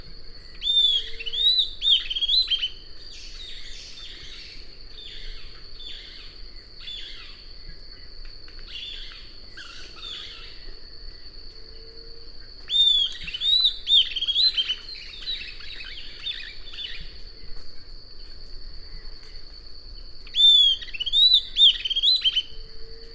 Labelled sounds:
Southern Antpipit (Corythopis delalandi)
- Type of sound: song
- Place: Green Trail, Reserva Ecológica de Guapiaçu, RJ, Brazil
- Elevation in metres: 170
- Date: 2018-07-01 07:30